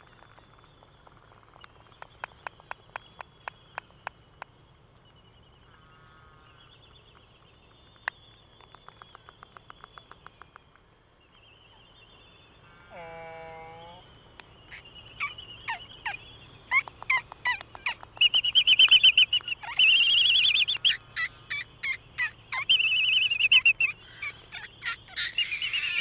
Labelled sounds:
Laysan Albatross (Phoebastria immutabilis)